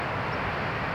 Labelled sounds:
Black Redstart (Phoenicurus ochruros)
- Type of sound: nocturnal flight call
- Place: Cost ar Reun, Ouessant, Finistère, Bretagne, France
- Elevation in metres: 20
- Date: 2019-09-26 01:00